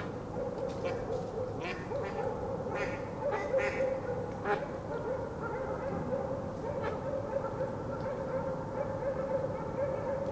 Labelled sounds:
Mallard (Anas platyrhynchos)
- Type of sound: call